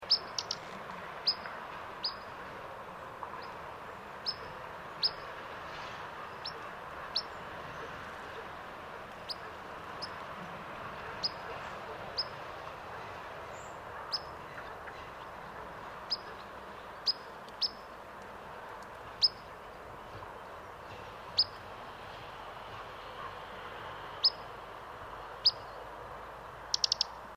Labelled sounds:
European Pied Flycatcher (Ficedula hypoleuca)
- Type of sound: call
- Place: Plans de la Vinya nova, Collbató, Catalunya, Spain
- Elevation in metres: 440
- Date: 2015-09-04 11:55